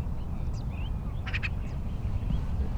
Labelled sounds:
Maghreb Magpie (Pica mauritanica)
- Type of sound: call
- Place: Inezgane, Inzegane-Ait Melloul, Souss-Massa, Morocco
- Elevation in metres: 0
- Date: 2024-03-03 10:30
- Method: in the hand